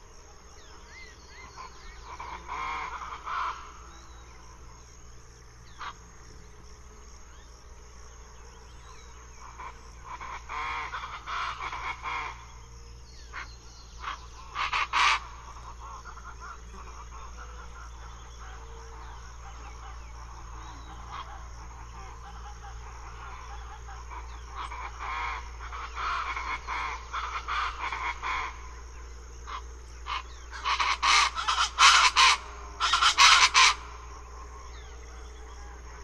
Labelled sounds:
Chaco Chachalaca (Ortalis canicollis)